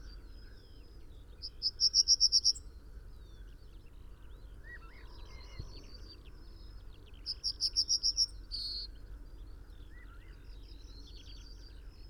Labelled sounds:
Yellowhammer (Emberiza citrinella)
- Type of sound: song